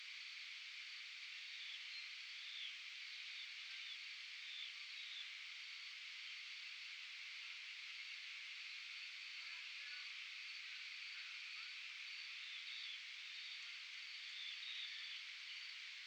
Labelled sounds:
Dunlin (Calidris alpina)
- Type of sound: nocturnal flight call
- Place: Augan, Morbihan, Bretagne, France
- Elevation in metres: 90
- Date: 2020-05-04 00:00